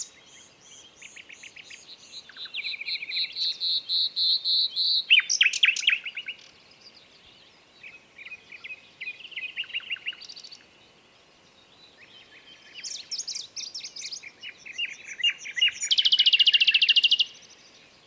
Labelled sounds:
Common Nightingale (Luscinia megarhynchos)
- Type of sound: song